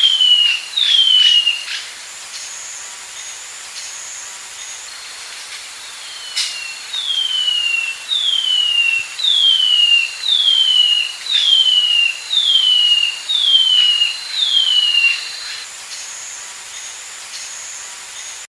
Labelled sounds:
Brown-headed Greenlet (Hylophilus brunneiceps)
- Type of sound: song